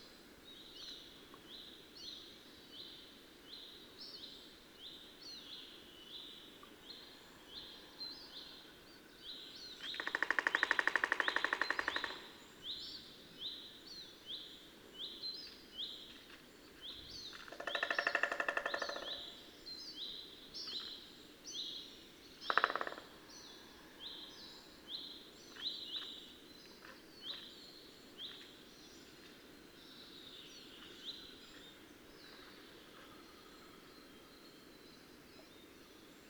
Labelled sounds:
Eurasian Three-toed Woodpecker (Picoides tridactylus)